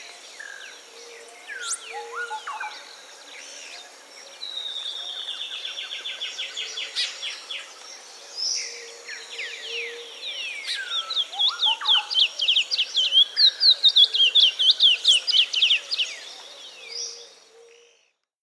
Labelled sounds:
Chestnut-bellied Seed Finch (Sporophila angolensis)
- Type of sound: song